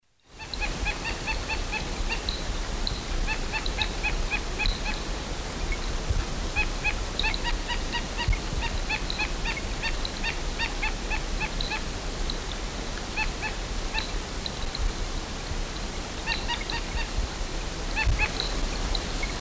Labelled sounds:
Grey-breasted Mountain Toucan (Andigena hypoglauca)
- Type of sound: call
- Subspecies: hypoglauca
- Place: Finca La Carbonera (canon del rio Toche), Tolima, Colombia
- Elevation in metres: 2800
- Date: 1998-06-09 07:51